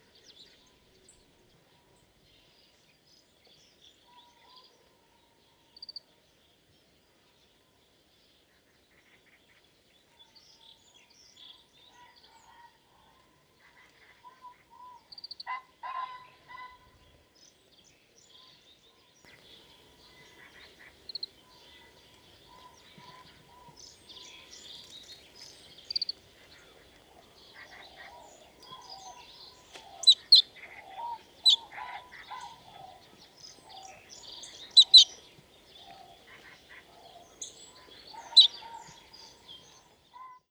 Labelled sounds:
Grey-capped Greenfinch (Chloris sinica)
- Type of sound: call